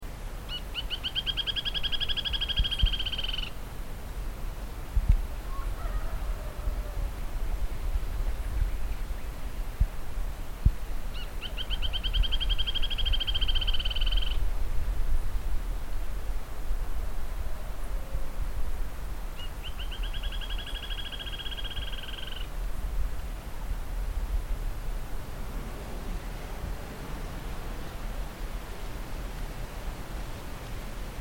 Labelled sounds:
Cinereous-breasted Spinetail (Synallaxis hypospodia)
- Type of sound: song
- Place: Quebrada Mishquiyacu, Moyobamba, San Martin, Peru
- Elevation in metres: 1100
- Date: 2013-05-20